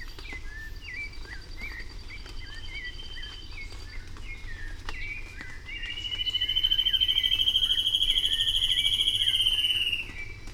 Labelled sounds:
Spot-backed Antshrike (Hypoedaleus guttatus)
- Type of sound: song